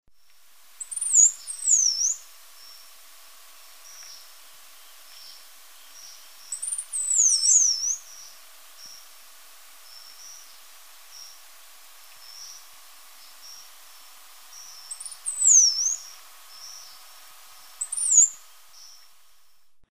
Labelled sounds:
Purplish-mantled Tanager (Iridosornis porphyrocephalus)
- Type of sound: song
- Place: Nariño: La Planada, Colombia
- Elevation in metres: 1800